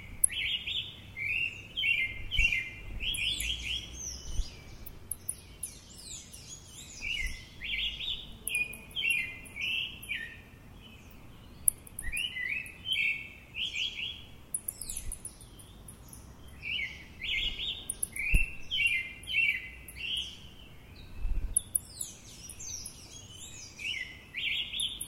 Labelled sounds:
Black-billed Thrush (Turdus ignobilis)
- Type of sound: dawn song